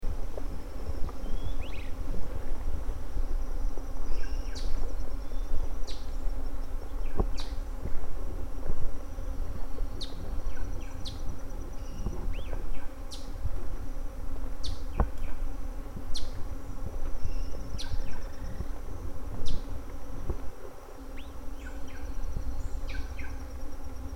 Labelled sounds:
Long-tailed Tyrant (Colonia colonus)
- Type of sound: song
- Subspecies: colonus
- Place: Forestal Belga (Cruce Caballero), San Pedro, Misiones, Argentina
- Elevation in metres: 420
- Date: 2019-10-19 10:00